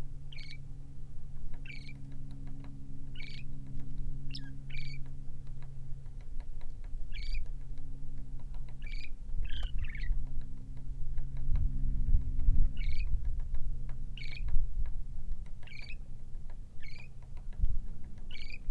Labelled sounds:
Loggerhead Shrike (Lanius ludovicianus)
- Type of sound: song